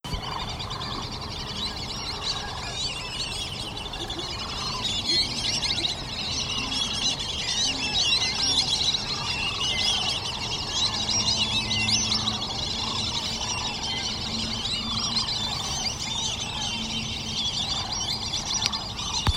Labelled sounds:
Black-bellied Whistling Duck (Dendrocygna autumnalis)
- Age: adult
- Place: Abilene, Jones County, Texas, United States
- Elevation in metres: 500
- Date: 2021-01-11 05:30
- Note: Amplified. Changed from MP4 to WAV file. Birds were wading in shallow water right at sunset